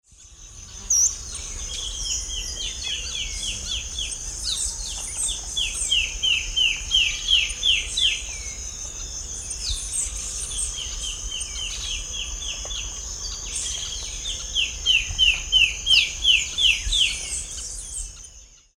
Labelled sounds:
Stub-tailed Antbird (Sipia berlepschi)
- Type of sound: males
- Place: Esmeraldas: San Miguel, Río Cayapas 70 song, Ecuador
- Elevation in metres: 2